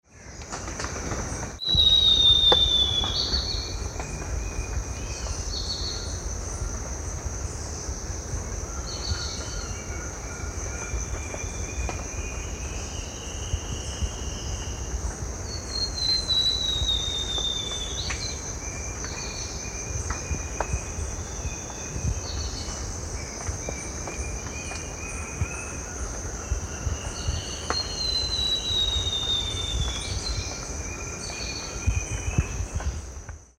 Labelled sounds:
Amazonian Grosbeak (Cyanoloxia rothschildii)
- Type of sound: song
- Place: Morona-Santiago: e-slope Cord. de Cutucú: Uuntsuants, Ecuador
- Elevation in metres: 650
- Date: 2002-01-20 07:15